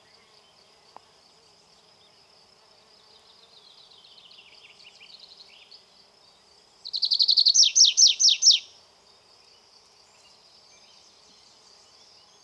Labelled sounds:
Tree Pipit (Anthus trivialis)
- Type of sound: song